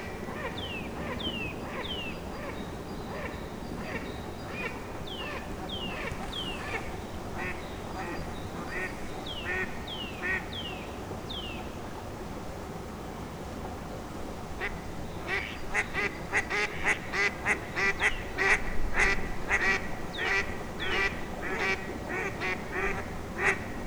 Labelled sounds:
Mallard (Anas platyrhynchos)
- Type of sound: call